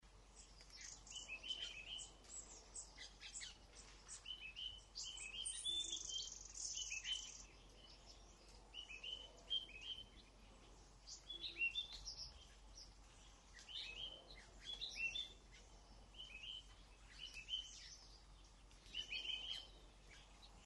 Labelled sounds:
Ashy Bulbul (Hemixos flavala)
- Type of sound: call
- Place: Sattal Ashram, Nainital, Uttarakhand, India
- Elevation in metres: 1400
- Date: 2015-10-29 08:30